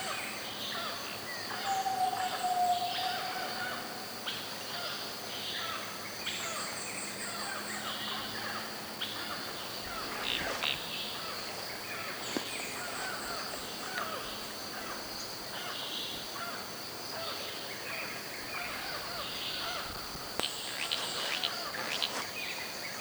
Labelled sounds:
Black-tailed Tityra (Tityra cayana)
- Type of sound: song